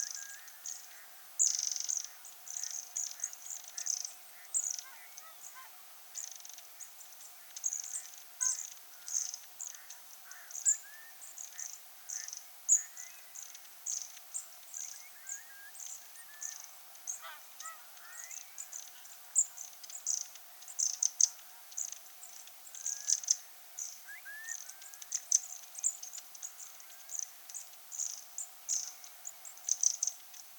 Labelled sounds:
Long-tailed Tit (Aegithalos caudatus)
- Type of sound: call